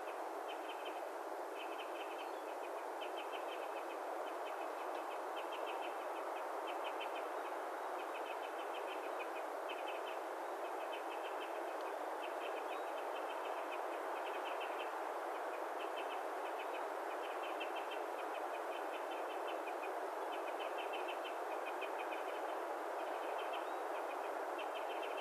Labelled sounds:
Red Crossbill (Loxia curvirostra)
- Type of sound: call